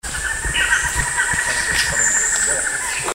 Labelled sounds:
Barred Antshrike (Thamnophilus doliatus)
- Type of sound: song
- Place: Las Esquinas Rainforest Lodge, Puntarenas, Costa Rica
- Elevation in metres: 100
- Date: 2012-07-03